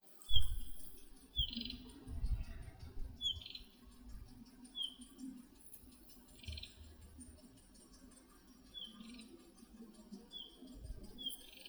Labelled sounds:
Yellow-rumped Flycatcher (Ficedula zanthopygia)
- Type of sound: call
- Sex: male
- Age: adult
- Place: Shanghai, Shanghai, China
- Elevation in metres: 0
- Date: 2023-05-07 08:21